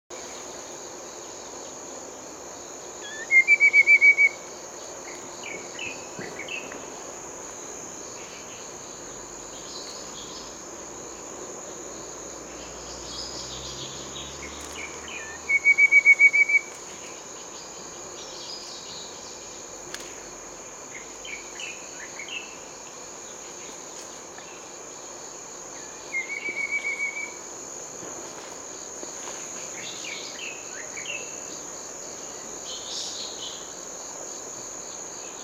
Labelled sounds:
Rufous-capped Babbler (Cyanoderma ruficeps)
- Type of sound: song
- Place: Botany Garden of Endemic Species Research Institude, Jiji Township, Nantou County, Taiwan Province, Taiwan
- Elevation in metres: 260
- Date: 2018-03-16 07:11
- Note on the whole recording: Telinga Stereo MK2 with Tascam DR-100MKIII ~15m far from microphone